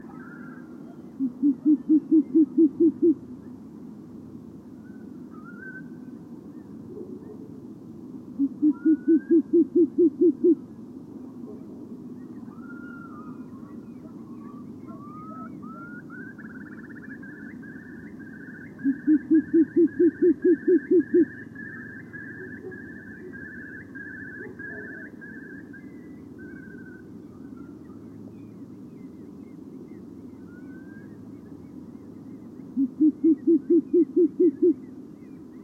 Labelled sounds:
Short-eared Owl (Asio flammeus)
- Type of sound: song
- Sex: male
- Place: TISNES, TROMSØ, Norway
- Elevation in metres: 10
- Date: 2019-05-15 22:00
- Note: Zoom H5 and Telinga ProX without parabola placed on ground in breeding habitat, during 24 hours of recording the male was singing twice